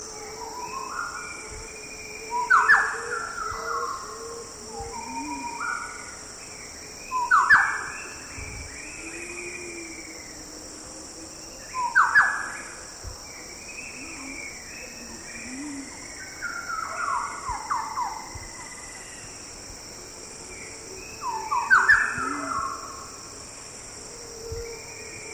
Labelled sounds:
Rusty Pitohui (Pseudorectes ferrugineus)
- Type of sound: song
- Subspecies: ferrugineus
- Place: Tangguh, West Papua, Indonesia
- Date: 2002-03-27 07:45